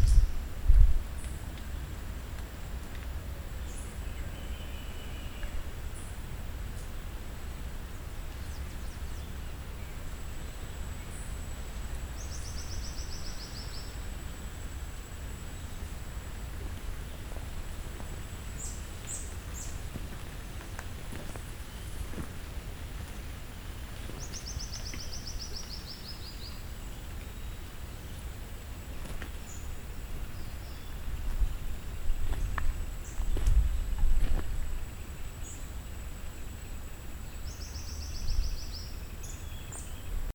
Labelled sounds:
White-browed Gnatcatcher (Polioptila bilineata)